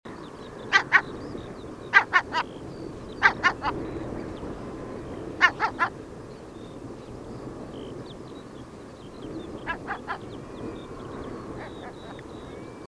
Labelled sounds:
Great Black-backed Gull (Larus marinus)
- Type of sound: alarm call
- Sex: female, male
- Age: adult
- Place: Skaw, Whalsay, Shetland, Scotland, United Kingdom
- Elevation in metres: 30
- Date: 2021-06-03 22:30
- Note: Pair alarm calling